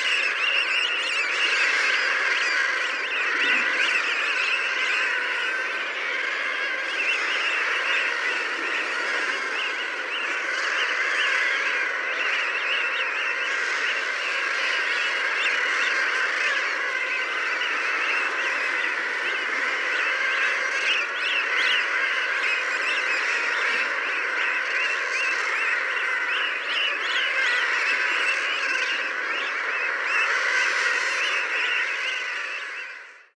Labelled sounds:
Common Murre (Uria aalge)
- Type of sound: call